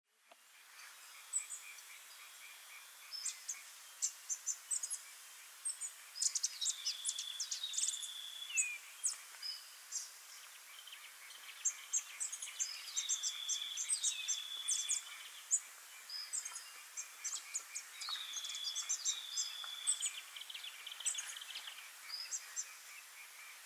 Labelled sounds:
Regal Sunbird (Cinnyris regius)
- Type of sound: call, flight call
- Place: Mgahinga National Park, Kisoro, Uganda
- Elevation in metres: 2400
- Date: 2015-02-24 13:32